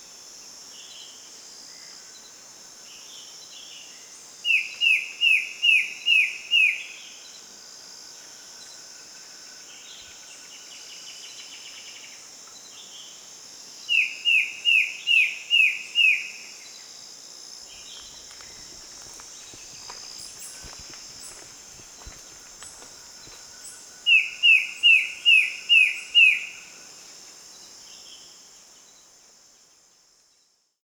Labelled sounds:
Black-headed Antbird (Percnostola rufifrons)
- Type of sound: song